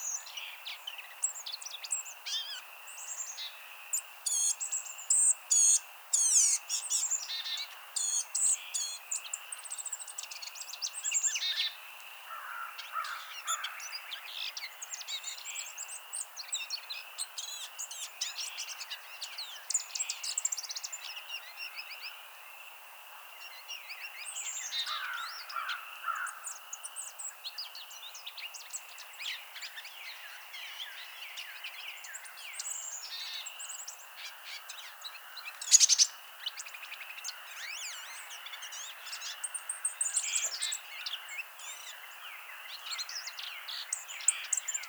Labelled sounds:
Blue-grey Gnatcatcher (Polioptila caerulea)
- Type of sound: song